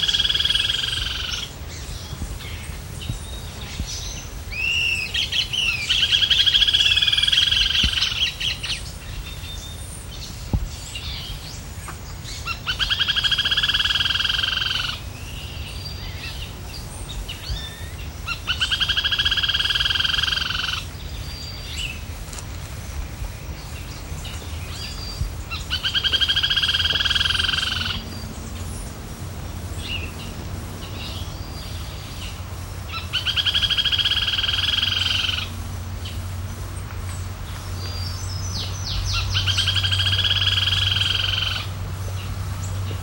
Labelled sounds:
Cinereous-breasted Spinetail (Synallaxis hypospodia)
- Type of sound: song